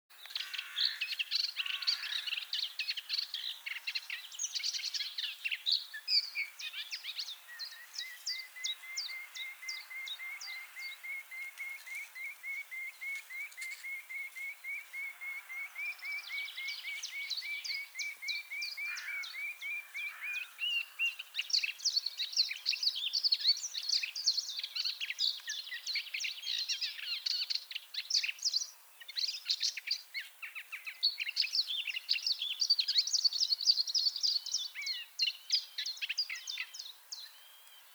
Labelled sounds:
Moustached Warbler (Acrocephalus melanopogon)
- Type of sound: imitation, song
- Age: adult
- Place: Zellsee Südteich, Weilheim-Schongau (near Wessobrunn), Oberbayern, Bayern, Germany
- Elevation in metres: 600
- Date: 2020-04-04 10:16
- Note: This species until now I have never seen or heard. What I first noticed were these typical long series of elements (not 2 kHz as in Bergmann, but 2,5 kHz) , which I now found again in recordings of xeno-canto, and even alltogether I found again exactly the special sound with its remarkable good imititations which I heard and recorded. The bird wasn't there the next day, though I searched thouroughly